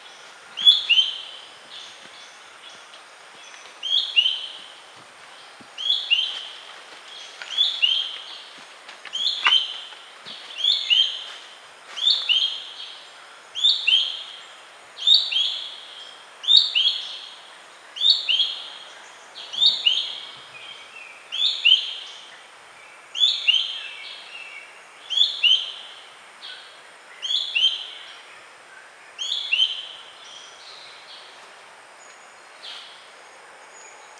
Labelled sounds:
Malaysian Hawk-Cuckoo (Hierococcyx fugax)
- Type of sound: song
- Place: Sungai Congkak, Selangor, Malaysia
- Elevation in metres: 150
- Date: 2023-06-17 18:00